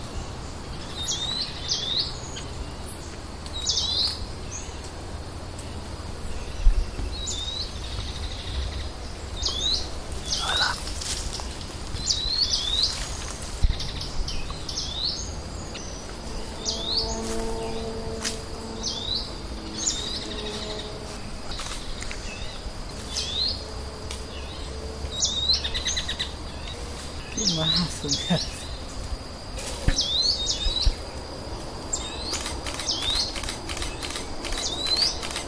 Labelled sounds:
Forest Elaenia (Myiopagis gaimardii)
- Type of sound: call
- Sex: female, male
- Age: adult
- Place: Altamiro de Moura Pacheco State Park, Goianápolis, Goiás, Brazil
- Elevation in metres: 800
- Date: 2022-05-29 09:00